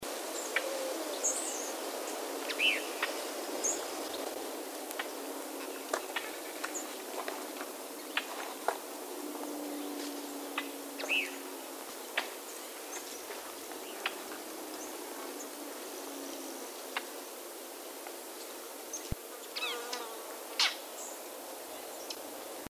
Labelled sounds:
Yellow-breasted Chat (Icteria virens)
- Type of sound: call
- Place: Road to Volcan de Fuego, Jalisco, Mexico
- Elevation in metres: 1415
- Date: 2001-02-19 10:00
- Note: Bird not seen Open second growth. 'Tuck' calls until about 14 sec, then a louder call at 20 sec. I had been under the impression that this might be vocalizations from a Toxostoma, but corrected ID made by C. Benesh